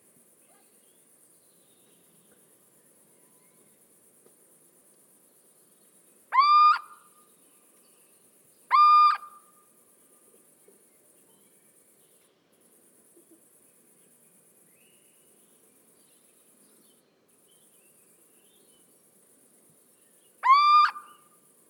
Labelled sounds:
Little Owl (Athene noctua)
- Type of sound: song